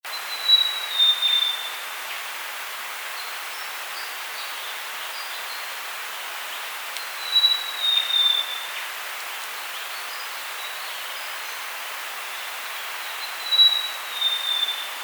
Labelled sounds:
Swynnerton's Robin (Swynnertonia swynnertoni)
- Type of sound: song
- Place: Ndundulu, Udzungwa Mts, Iringa Region, Tanzania
- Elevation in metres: 1520
- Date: 1991-07-29 07:00
- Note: One of Africa's most rare birds and pretty hard to see in the field - though voice is pretty easy to pick out from the underground but extreme local. Same individual as previous recording